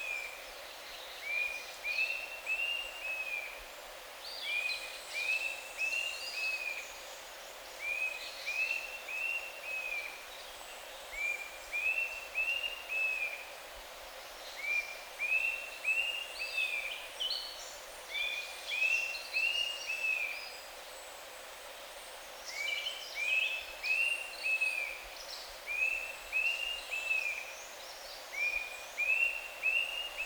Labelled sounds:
Grey-hooded Attila (Attila rufus)
- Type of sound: song